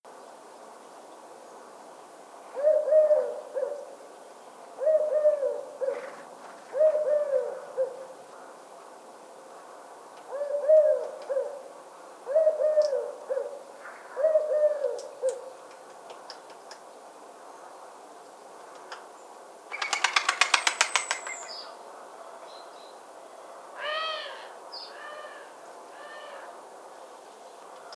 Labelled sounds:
Eurasian Collared Dove (Streptopelia decaocto)
- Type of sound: alarm call, flight call, song
- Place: Arnhem, Arnhem, Gelderland, Netherlands
- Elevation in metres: 10
- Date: 2019-07-14 07:44